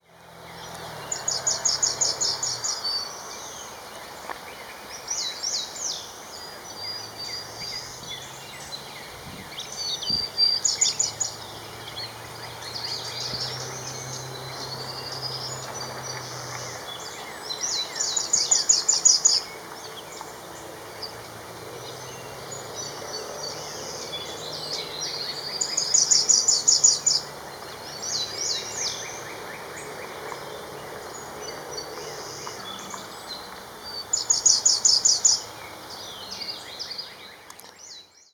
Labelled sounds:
Prairie Warbler (Setophaga discolor)
- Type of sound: aberrant, song
- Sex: male
- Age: adult
- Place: Evansburg State Park, Montgomery County, Pennsylvania, United States
- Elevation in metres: 60
- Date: 2018-05-12 10:38
- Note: Odd song variant that has an almost-Dickcissel quality to it